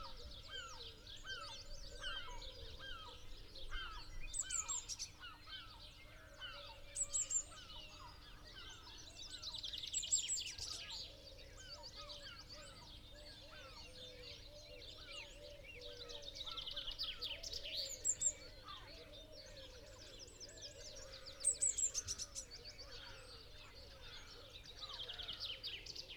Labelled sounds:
European Herring Gull (Larus argentatus)